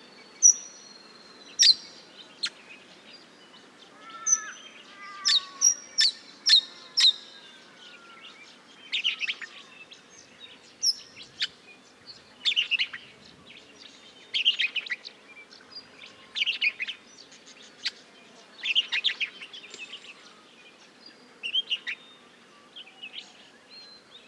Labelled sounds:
Red-rumped Parrot (Psephotus haematonotus)